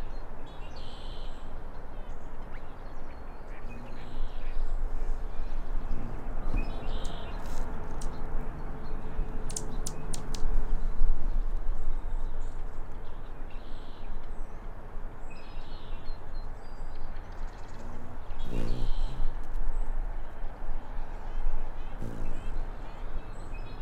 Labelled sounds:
Anna's Hummingbird (Calypte anna)
- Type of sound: song